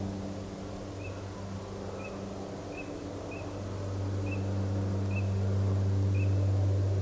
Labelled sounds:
Eurasian Teal (Anas crecca)
- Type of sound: nocturnal flight call
- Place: Arrondissement de Poitiers (near Liniers), Vienne, Nouvelle-Aquitaine, France
- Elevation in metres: 130
- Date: 2022-04-09 23:30